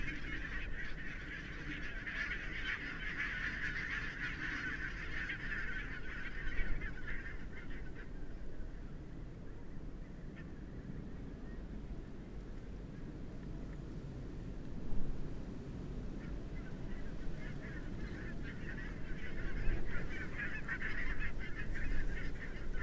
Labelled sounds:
Barnacle Goose (Branta leucopsis)
- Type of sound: call, flight call
- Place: Ruthwell, Dumfries and Galloway, Scotland, United Kingdom
- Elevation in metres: 10
- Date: 2022-02-03 15:27